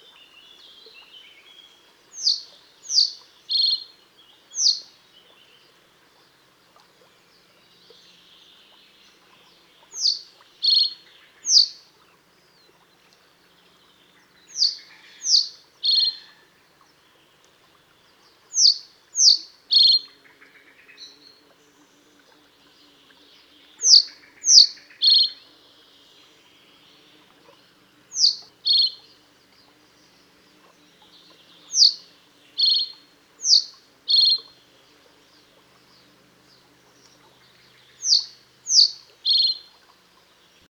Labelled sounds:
Common Reed Bunting (Emberiza schoeniclus)
- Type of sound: song